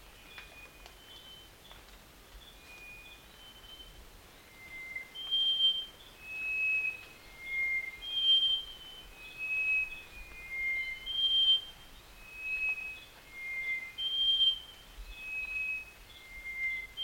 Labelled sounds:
Chestnut-breasted Wren (Cyphorhinus thoracicus)
- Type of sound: song